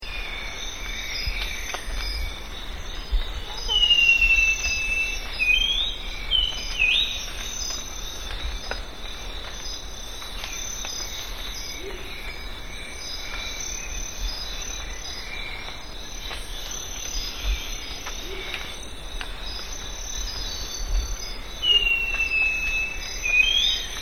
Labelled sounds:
Brown-winged Schiffornis (Schiffornis turdina)
- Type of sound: song
- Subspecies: steinbachi
- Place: Bolivia Km 6 on road to Warnes, Riberalta, Beni, Bolivia
- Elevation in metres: 135
- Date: 1994-03-30 6:30